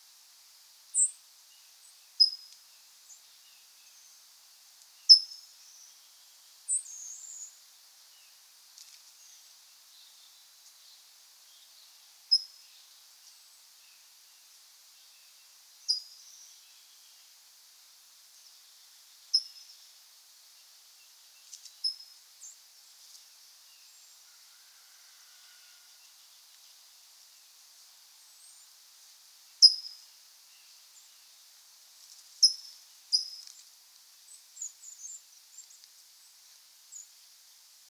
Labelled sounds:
California Towhee (Melozone crissalis)
- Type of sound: call